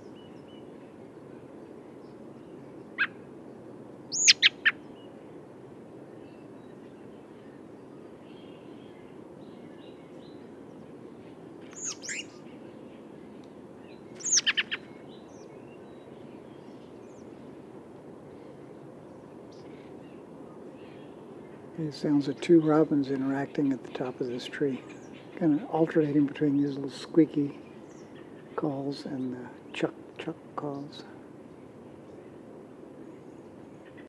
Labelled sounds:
American Robin (Turdus migratorius)
- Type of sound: call